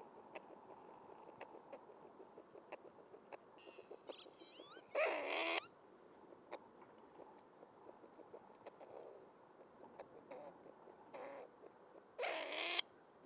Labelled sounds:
Grey Partridge (Perdix perdix)
- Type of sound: song